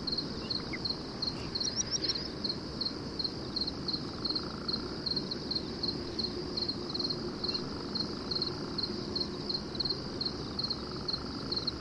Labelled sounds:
Lichtenstein's Sandgrouse (Pterocles lichtensteinii)